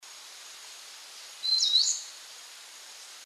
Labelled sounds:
Forest Elaenia (Myiopagis gaimardii)
- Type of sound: song
- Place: Fazenda Pedra Branca, Estação Ecológica de Murici, Murici, Alagoas, Brazil
- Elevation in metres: 420
- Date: 2017-09-04 15:40
- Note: DCB 736-2